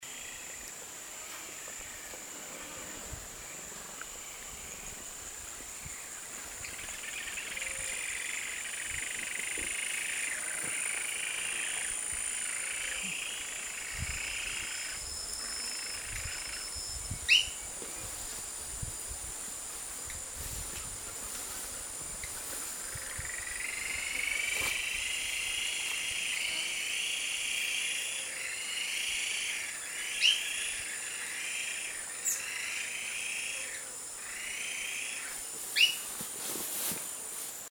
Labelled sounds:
White-eared Jacamar (Galbalcyrhynchus leucotis)
- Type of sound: song
- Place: Caño Lagunilla - Morelia, Caquetá, Colombia
- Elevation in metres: 240
- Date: 2021-01-16 08:00